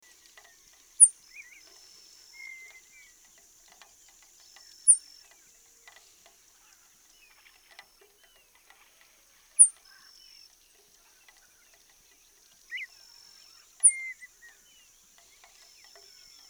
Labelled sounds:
Black-masked Finch (Coryphaspiza melanotis)
- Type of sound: call
- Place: Barba Azul Nature Reserve, Beni, Bolivia
- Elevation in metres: 150
- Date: 2014-09-12 06:30
- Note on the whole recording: two call types from the same bird as in XC200597, in response to playback